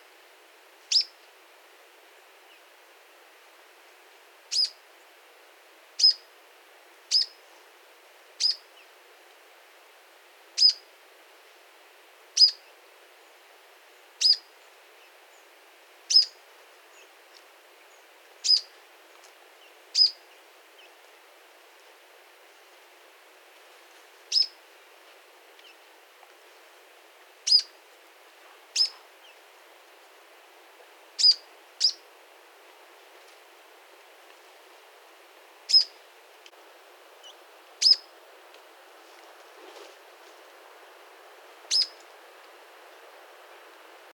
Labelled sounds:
Rufous-tailed Antbird (Drymophila genei)
- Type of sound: call